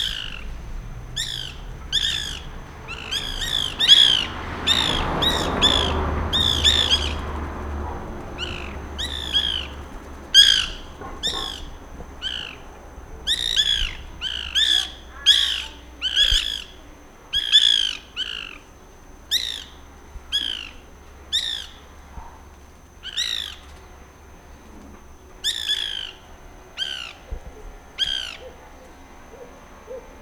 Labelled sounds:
White Woodpecker (Melanerpes candidus)